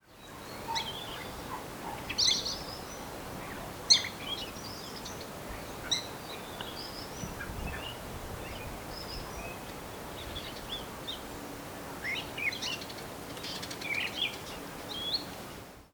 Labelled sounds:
Green Sandpiper (Tringa ochropus)
- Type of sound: flight call
- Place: Luz, Tavira, Faro, Portugal
- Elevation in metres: 20
- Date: 2021-11-10 15:20
- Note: Call at 00:01 00:03 00:05 00:14 Recorder: Zoom H1n Windscreen: Zoom WSU-1 Editing: Audacity (High-pass filter 250Hz/6dB, sound normalized to -3dB)